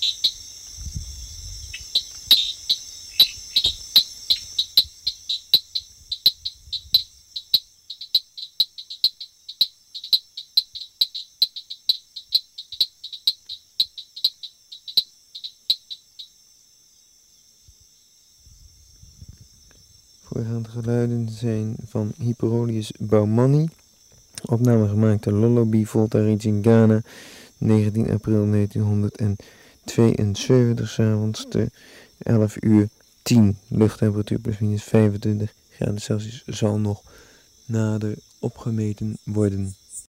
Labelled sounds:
Hyperolius baumanni